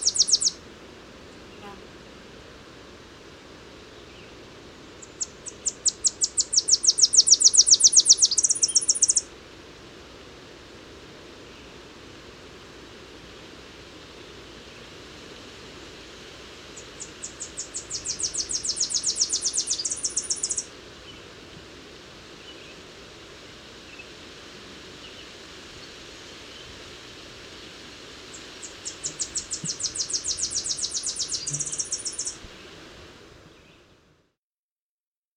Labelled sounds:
Tennessee Warbler (Leiothlypis peregrina)
- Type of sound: song